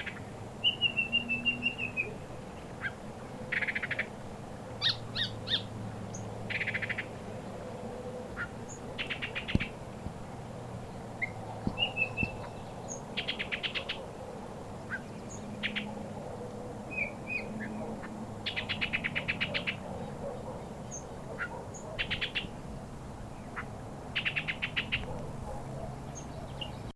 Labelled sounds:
Yellow-breasted Chat (Icteria virens)
- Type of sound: song